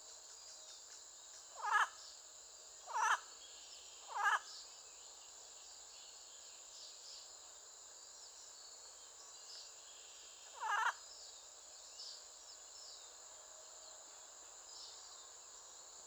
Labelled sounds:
Yellow-headed Amazon (Amazona oratrix)
- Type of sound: call